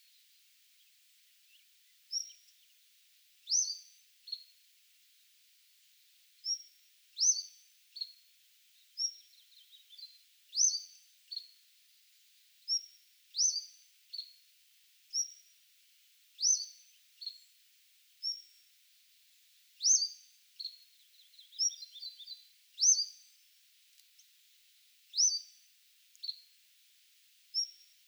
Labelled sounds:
Cordilleran Flycatcher (Empidonax occidentalis)
- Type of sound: song